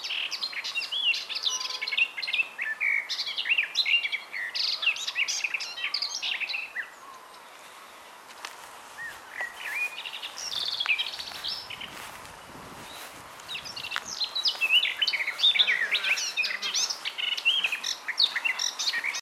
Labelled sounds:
Garden Warbler (Sylvia borin)
- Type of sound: song